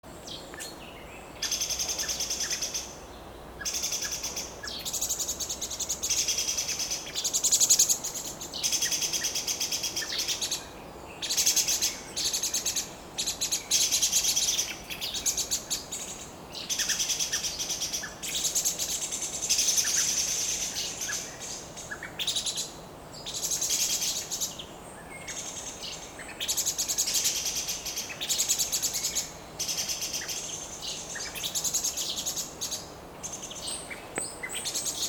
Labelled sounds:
Song Thrush (Turdus philomelos)
- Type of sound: alarm call
- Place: Cheboksary, gorod Cheboksary, Chuvashskaya Respublika, Russian Federation
- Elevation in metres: 70
- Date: 2014-06-09 11:30